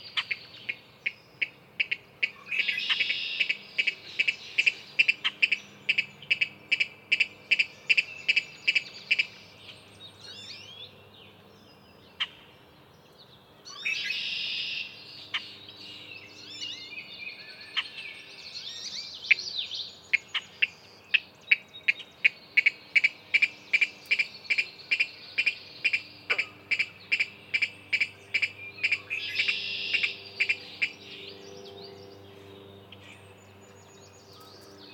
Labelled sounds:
Virginia Rail (Rallus limicola)
- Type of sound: call